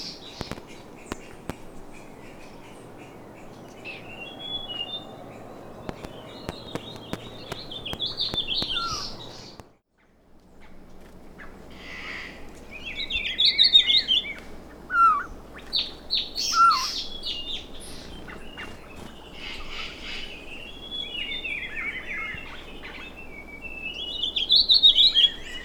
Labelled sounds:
Brown-capped Vireo (Vireo leucophrys)
- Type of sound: song